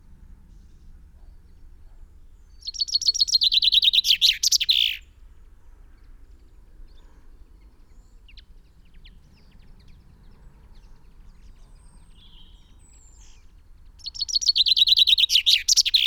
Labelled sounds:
Common Chaffinch (Fringilla coelebs)
- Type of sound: song
- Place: Ryedale District (near Helperthorpe), North Yorkshire, England, United Kingdom
- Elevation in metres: 80
- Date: 2014-03-03 07:31